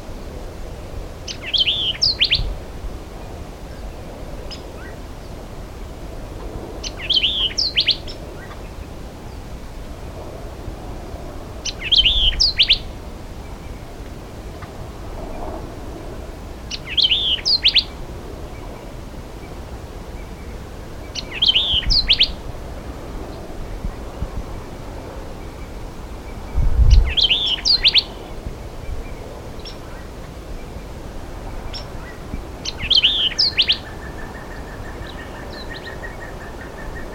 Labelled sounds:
White-eyed Vireo (Vireo griseus)
- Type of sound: song